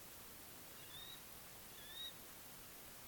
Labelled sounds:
Little Grebe (Tachybaptus ruficollis)
- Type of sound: call
- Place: Burleydam Pool, Cheshire East, England, United Kingdom
- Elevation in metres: 80
- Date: 2020-07-31 00:09
- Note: Recorded (0009hrs) adjacent to pool on dairy farm. Audiomoth. No filters